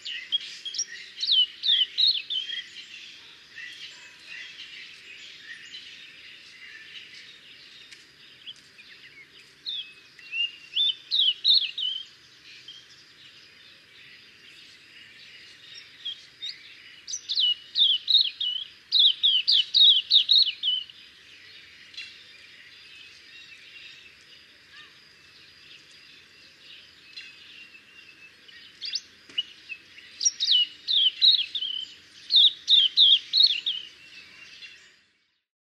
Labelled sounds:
Cape White-eye (Zosterops virens)